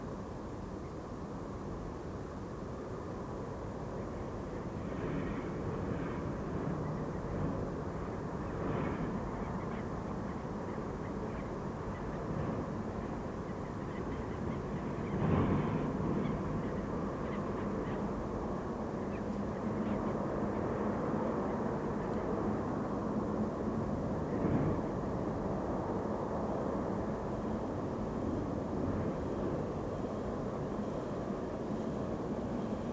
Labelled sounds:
Eurasian Whimbrel (Numenius phaeopus)
- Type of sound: flight call, nocturnal flight call
- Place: Chesterton, Cambridge, United Kingdom
- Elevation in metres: 10
- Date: 2020-04-23 01:53
- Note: Identified by Magnus Robb